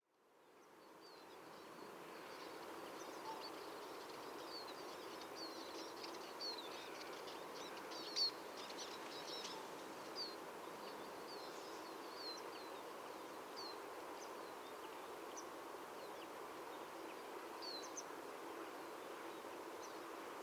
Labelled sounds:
Eurasian Siskin (Spinus spinus)
- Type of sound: call, flight call
- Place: Robertsfors Ö, Robertsfors Municipality, Västerbottens län, Sweden
- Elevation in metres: 0
- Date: 2023-09-25 07:00
- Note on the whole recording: Calls from flocks of diurnal migrants on morning of heavy passage